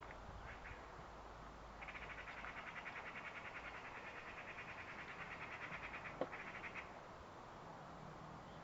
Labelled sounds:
Eurasian Magpie (Pica pica)
- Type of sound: alarm call
- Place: Cheboksary, gorod Cheboksary, Chuvashia, Russian Federation
- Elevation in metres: 80
- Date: 2013-05-09 17:30